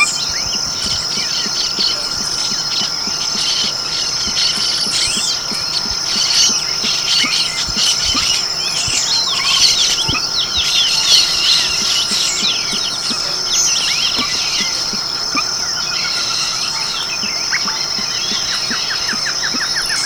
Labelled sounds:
Paint-billed Crake (Neocrex erythrops)
- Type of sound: call